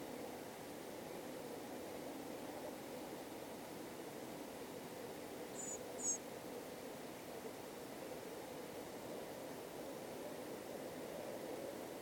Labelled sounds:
Common Blackbird (Turdus merula)
- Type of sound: call, flight call, nocturnal flight call
- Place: Great Britain (near Meppershall), Central Bedfordshire, England, United Kingdom
- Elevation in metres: 70
- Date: 2019-11-01 00:25
- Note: Recorder runs all night. 300Hz high-pass filter at recording stage but otherwise no modification to recording